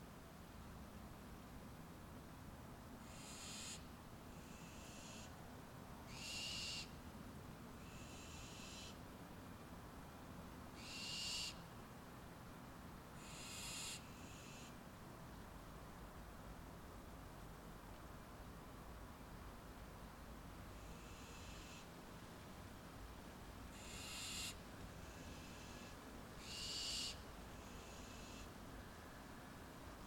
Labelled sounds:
Western Barn Owl (Tyto alba)
- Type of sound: begging call